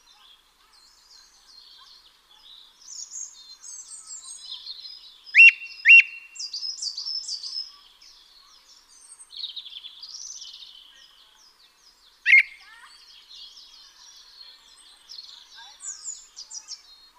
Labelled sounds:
Ring Ouzel (Turdus torquatus)
- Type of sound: song